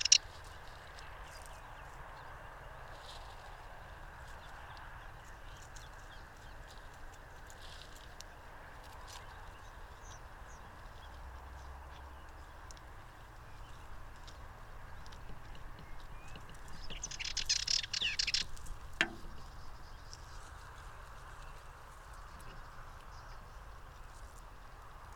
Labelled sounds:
Sardinian Warbler (Curruca melanocephala)
- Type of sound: song